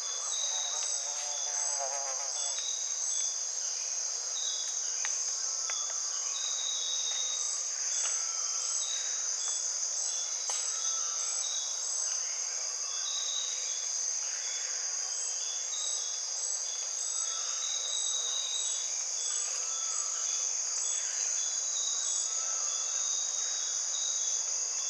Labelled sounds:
Pavonine Quetzal (Pharomachrus pavoninus)
- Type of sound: song